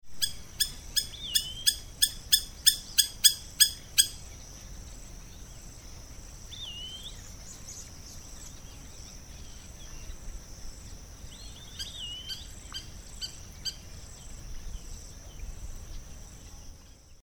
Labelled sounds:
Spur-winged Lapwing (Vanellus spinosus)
- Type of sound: alarm call
- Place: Réserve de la Rusizi, Burundi
- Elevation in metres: 770
- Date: 2011-02-05 08:30